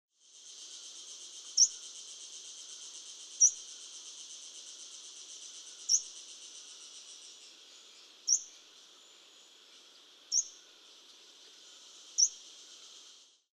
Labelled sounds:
Chestnut-headed Tesia (Cettia castaneocoronata)